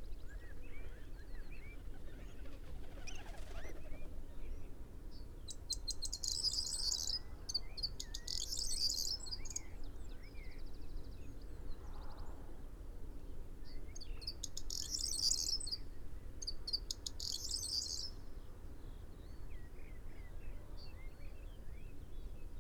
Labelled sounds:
Corn Bunting (Emberiza calandra)
- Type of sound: song